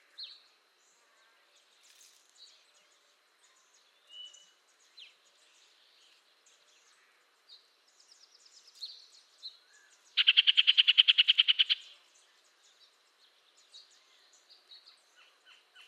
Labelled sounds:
Yellow-breasted Chat (Icteria virens)
- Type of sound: song